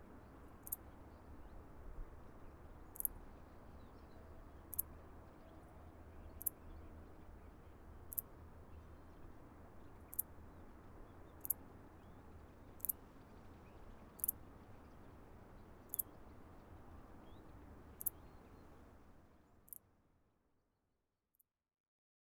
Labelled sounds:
Perez's Saddle Bush-cricke (Parasteropleurus perezii)
- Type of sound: calling song